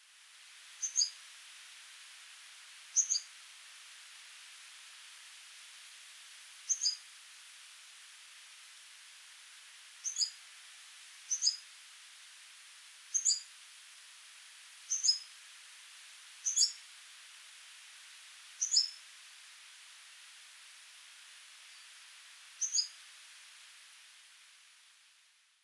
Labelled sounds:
Crimson Sunbird (Aethopyga siparaja)
- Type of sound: call
- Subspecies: mangini
- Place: Green Climbers Home, Thakhek, Khammouane, Laos
- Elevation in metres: 220
- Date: 2020-11-29 08:30
- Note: Single bird calling while feeding and moving through bushes